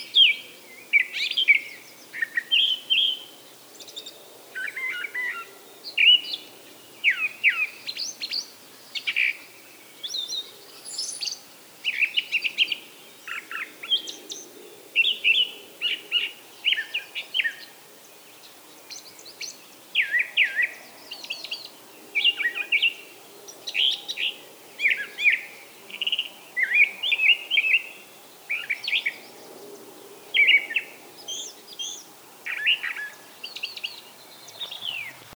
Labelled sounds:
Brown Thrasher (Toxostoma rufum)
- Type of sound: song